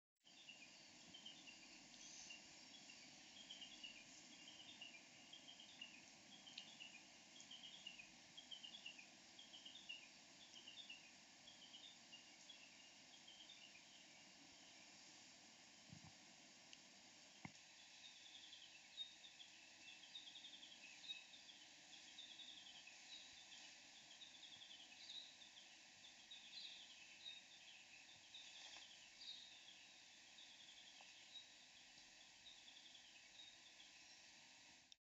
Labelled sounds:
Chatham Gerygone (Gerygone albofrontata)
- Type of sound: song
- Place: Chatham Islands, New Zealand
- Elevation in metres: 160
- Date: 2001-11-23 12:30